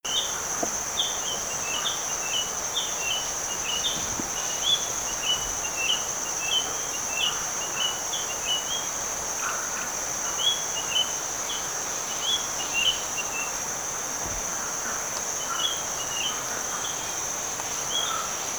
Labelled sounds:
White-starred Robin (Pogonocichla stellata)
- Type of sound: song
- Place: Lulalo-camp_Nyumbanitu, Tanzania
- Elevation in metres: 1440
- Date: 2003-01-06
- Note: The guineafowl sounds a bit like an old radio on distance